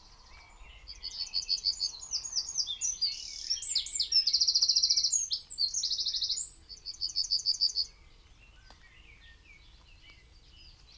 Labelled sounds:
Yellowhammer (Emberiza citrinella)
- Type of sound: song